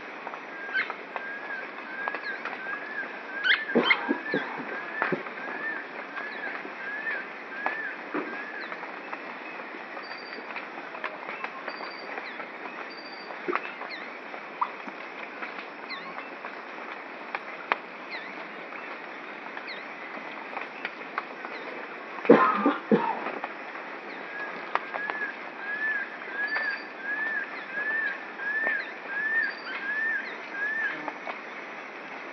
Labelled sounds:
Long-billed Woodcreeper (Nasica longirostris)
- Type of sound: song